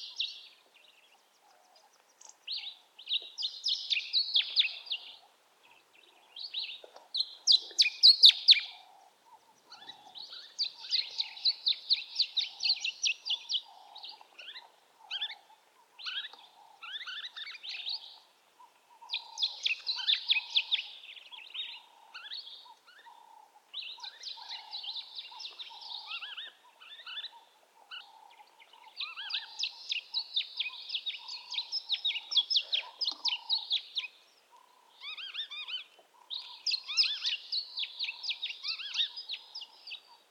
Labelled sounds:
Cape Bunting (Emberiza capensis)